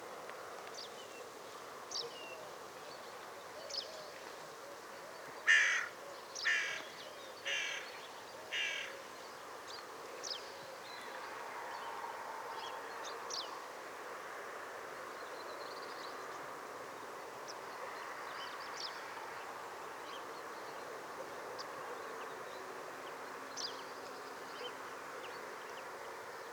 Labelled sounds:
Tawny Pipit (Anthus campestris)
- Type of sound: flight call
- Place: Davron, Yvelines, Île-de-France, France
- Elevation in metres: 110
- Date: 2020-09-20 07:30